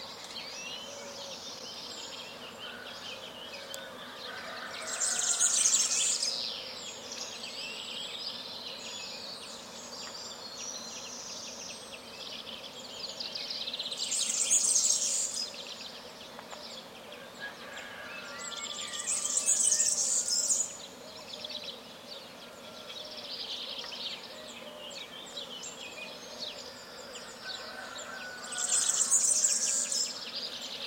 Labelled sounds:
European Serin (Serinus serinus)
- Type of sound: song